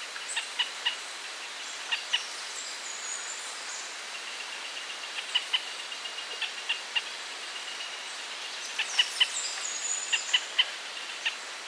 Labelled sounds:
Pinto's Spinetail (Synallaxis infuscata)
- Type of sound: song